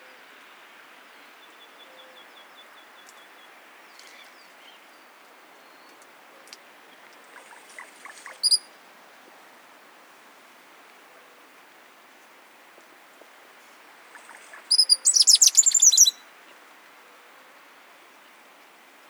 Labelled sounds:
Shiny Cowbird (Molothrus bonariensis)